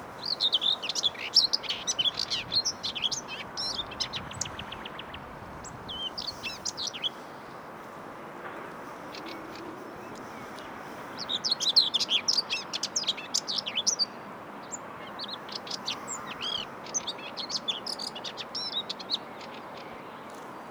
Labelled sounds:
Common Whitethroat (Curruca communis)
- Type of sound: song
- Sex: male
- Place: Turku, Varsinais-Suomi, Finland
- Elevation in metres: 10
- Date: 2023-05-22 20:16